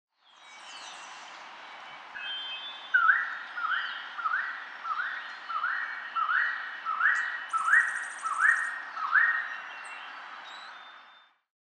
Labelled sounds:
Spotted Wood Quail (Odontophorus guttatus)
- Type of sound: song
- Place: Sendero los Quetzales (Cerro Punta side), Panama
- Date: 2015-03-03 06:00